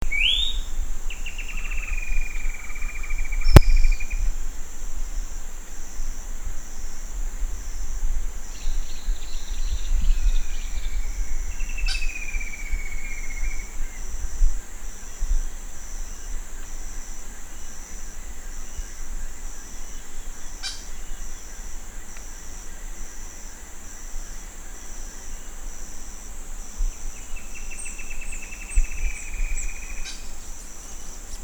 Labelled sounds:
Straight-billed Woodcreeper (Dendroplex picus)
- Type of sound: song
- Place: Ramal Seringal Cachoeira, Xapuri, Acre, Brazil
- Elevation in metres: 260
- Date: 2013-06-28 08:00